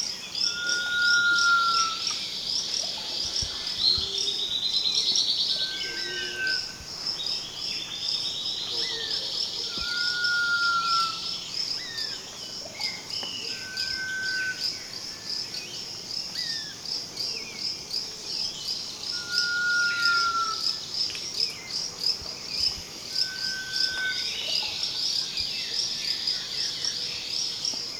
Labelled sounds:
Sunbittern (Eurypyga helias)
- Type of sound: song